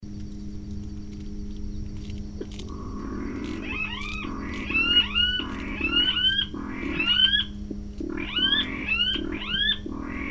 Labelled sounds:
Blackish Rail (Pardirallus nigricans)
- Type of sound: song
- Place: Baía de Guaratuba, SC, Brazil
- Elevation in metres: 0
- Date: 2002-07-01 10:22
- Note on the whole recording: reed bed